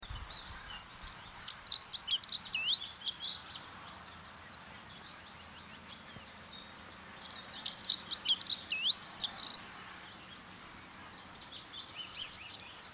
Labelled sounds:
Dunnock (Prunella modularis)
- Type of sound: song
- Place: Vlinderbalgbos, Lauwersmeer, Groningen, Netherlands
- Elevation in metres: 0
- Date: 2010-04-07